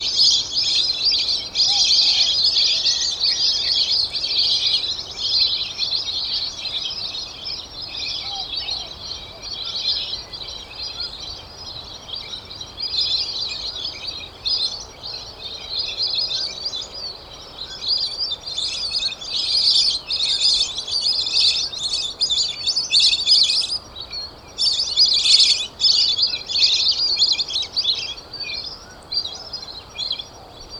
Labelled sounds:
Lesser Whistling Duck (Dendrocygna javanica)
- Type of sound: drumming, song
- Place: Bangkok, Krung Thep Maha Nakhon, Thailand
- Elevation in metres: 0
- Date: 2021-12-09 08:30